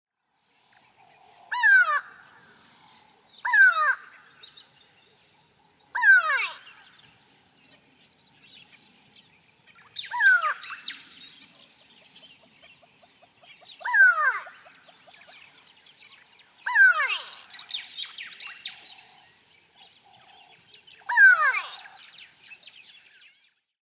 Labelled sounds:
Grey Go-away-bird (Crinifer concolor)
- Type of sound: call
- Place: Northern Tuli Game Reserve, Botswana
- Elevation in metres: 550
- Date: 2023-09-08 07:30